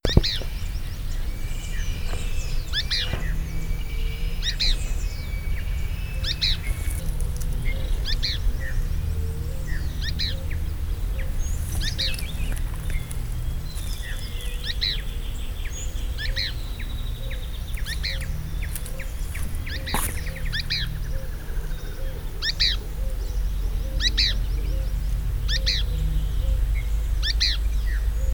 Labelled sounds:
Pale-breasted Spinetail (Synallaxis albescens)
- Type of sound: song
- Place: Finca Bayano (La Jagua Marsh), Panama
- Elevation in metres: 100
- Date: 2017-02-20 06:45